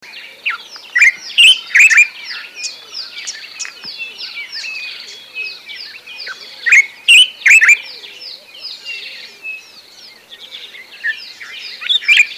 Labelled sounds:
Dark-capped Bulbul (Pycnonotus tricolor)
- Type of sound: song
- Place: Letaba Camp, Kruger National Park, South Africa
- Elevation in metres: 230
- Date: 2011-10-20 05:15